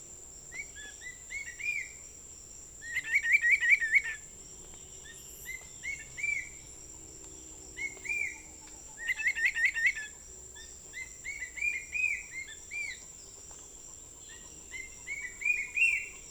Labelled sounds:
Bright-rumped Attila (Attila spadiceus)
- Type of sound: call, song
- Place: Itacaré, Bahia, Brazil
- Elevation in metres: 110
- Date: 2023-01-21 05:50